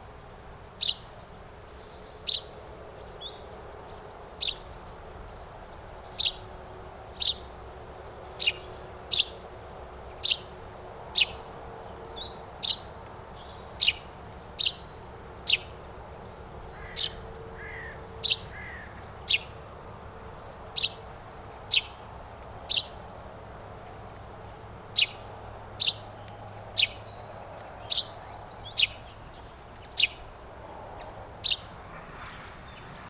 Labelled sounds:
Eurasian Tree Sparrow (Passer montanus)
- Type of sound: call